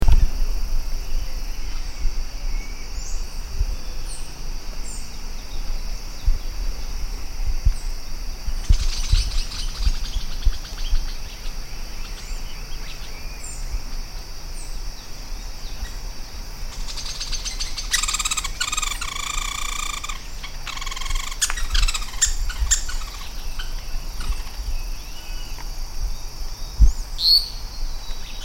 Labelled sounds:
Sepia-capped Flycatcher (Leptopogon amaurocephalus)
- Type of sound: call, song
- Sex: female, male
- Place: Santo Antônio do Pinhal, São Paulo, Brazil
- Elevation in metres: 1000
- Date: 2009-12-26 09:00